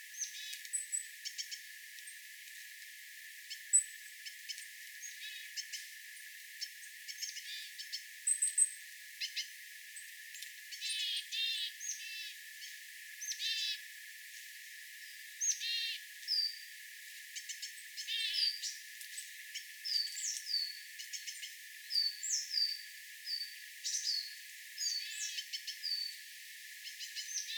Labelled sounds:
Willow Tit (Poecile montanus)
- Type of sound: call